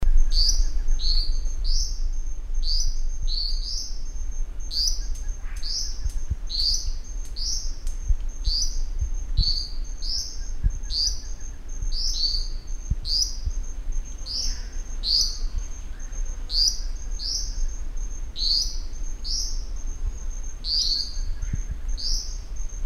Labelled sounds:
Yellow-olive Flatbill (Tolmomyias sulphurescens)
- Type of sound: song
- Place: Ipaba, Ipaba, Minas Gerais, Brazil
- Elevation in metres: 240
- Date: 2015-08-08 10:30